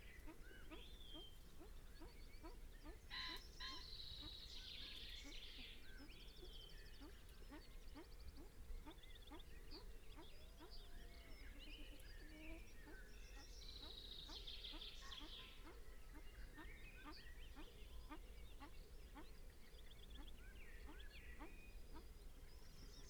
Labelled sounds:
Common Pheasant (Phasianus colchicus)
- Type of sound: call